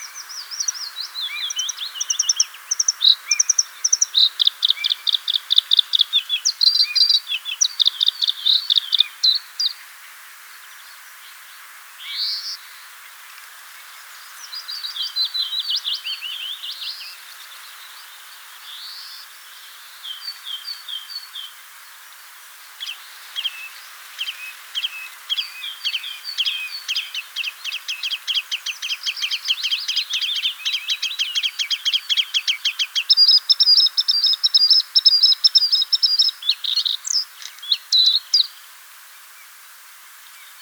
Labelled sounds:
Bluethroat (Luscinia svecica)